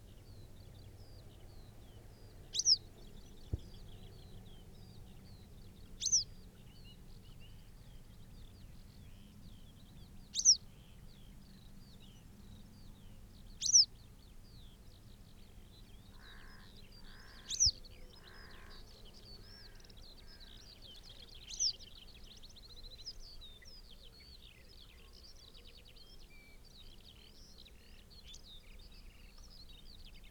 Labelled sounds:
Western Yellow Wagtail (Motacilla flava)
- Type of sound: flight call
- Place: Ryedale District (near Helperthorpe), North Yorkshire, England, United Kingdom
- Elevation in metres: 80
- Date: 2014-06-23 05:45